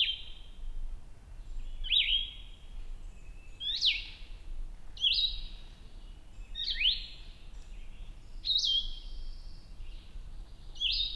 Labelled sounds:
Blue-headed Vireo (Vireo solitarius)
- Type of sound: song